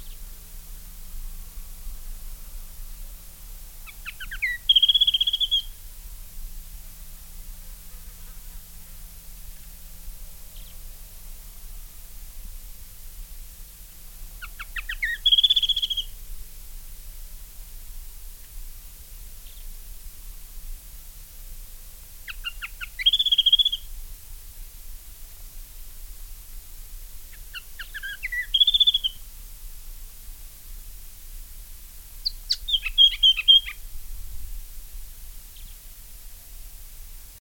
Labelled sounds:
Chestnut-vented Warbler (Curruca subcoerulea)
- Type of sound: song